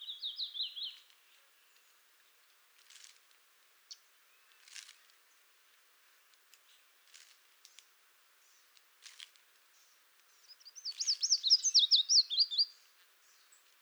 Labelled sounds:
Red-faced Warbler (Cardellina rubrifrons)